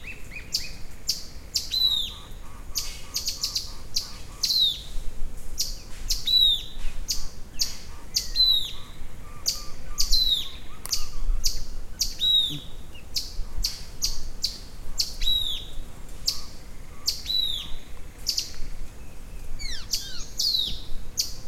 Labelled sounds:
Spot-winged Antbird (Myrmelastes leucostigma)
- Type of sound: call